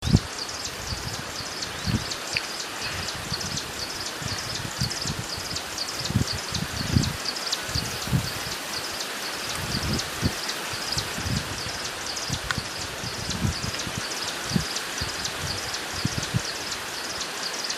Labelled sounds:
Himalayan Prinia (Prinia crinigera)
- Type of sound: song
- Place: Bardia National Park, Churia Hill, Nepal
- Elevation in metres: 800
- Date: 2015-05-15 10:30